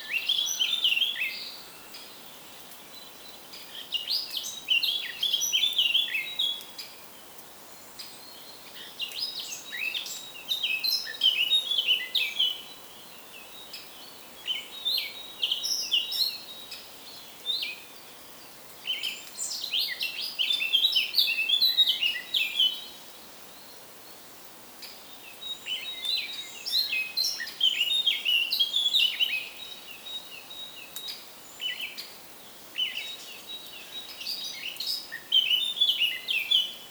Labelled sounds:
Eurasian Blackcap (Sylvia atricapilla)